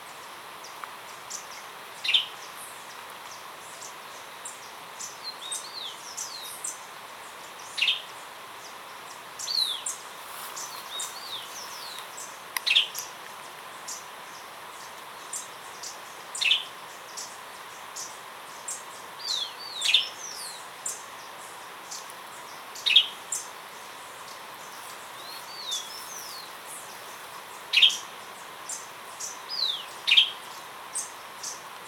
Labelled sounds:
Flame-colored Tanager (Piranga bidentata)
- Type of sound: call